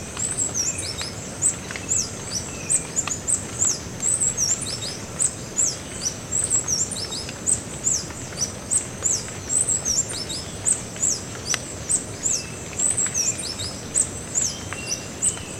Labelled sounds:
Stripe-throated Hermit (Phaethornis striigularis)
- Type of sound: song